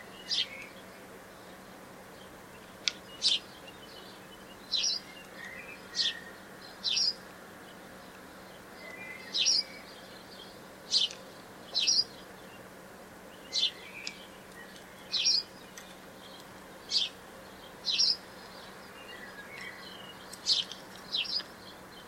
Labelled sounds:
House Sparrow (Passer domesticus)
- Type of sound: call, song
- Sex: male
- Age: adult
- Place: Berlin-Kreuzberg, Germany
- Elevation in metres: 40
- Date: 2022-06-22 08:00
- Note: Calls of a House sparrow. Urban enviroment with basswood, maple and plane trees and various bushes nearby. Clear sky, ca. 20° C, light wind from sw. Recorded with a small hidden recorder close to the birds at a feeding place. NR and HPF applied